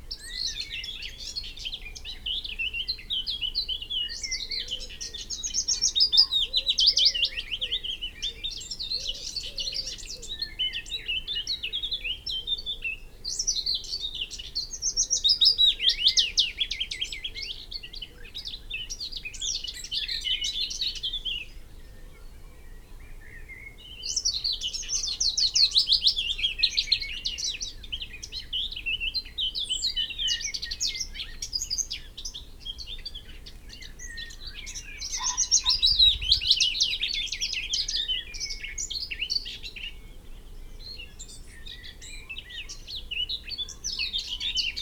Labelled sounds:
Willow Warbler (Phylloscopus trochilus)
- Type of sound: song